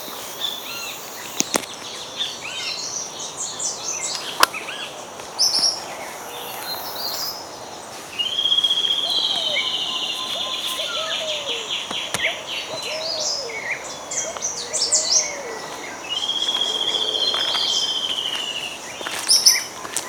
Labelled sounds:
Trilling Gnatwren (Ramphocaenus melanurus)
- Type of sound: song